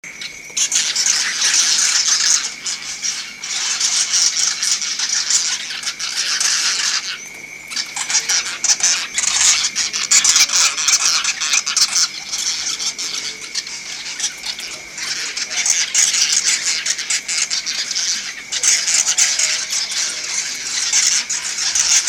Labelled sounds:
Cave Swiftlet (Collocalia linchi)
- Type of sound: call
- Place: Carita, Kabupaten Pandeglang, Banten, Indonesia
- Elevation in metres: 10
- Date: 2001-09-12 21:30
- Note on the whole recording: More than 130 birds roosting on and around more than 50 nests under ceiling of Niguadharma Hotel in Carita town